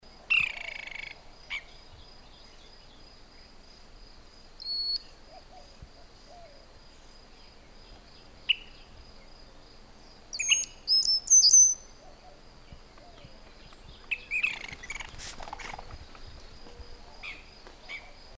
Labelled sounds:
Ash-throated Flycatcher (Myiarchus cinerascens)
- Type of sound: call
- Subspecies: cinerascens
- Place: Portal, Arizona, United States
- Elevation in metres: 1400
- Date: 2012-07-07 08:31
- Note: Context seemed to be warning the Brown-headed Cowbird, then chasing it off its perch on top of an Arizona Cypress